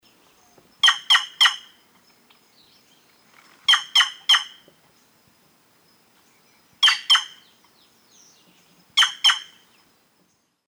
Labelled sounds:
White-naped Jay (Cyanocorax cyanopogon)
- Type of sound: call
- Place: Cavernas do Peruaçu National Park, Brazil
- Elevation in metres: 750
- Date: 1999-12-21 07:44
- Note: Same flock as in XC 82200 and 82206. Caatinga woodland. About 6 birds present. This is Call A in our DVD-ROM 'Birds of Brazil'